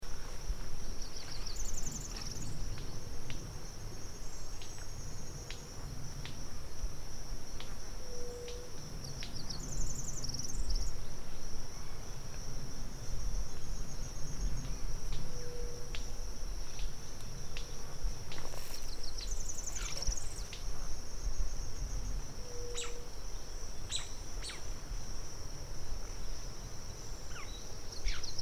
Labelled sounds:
Tropical Parula (Setophaga pitiayumi)
- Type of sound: song
- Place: Reserva Ecológica de Guapi Açu (REGUA), RJ, Brazil
- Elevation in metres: 30
- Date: 2014-09-03 16:06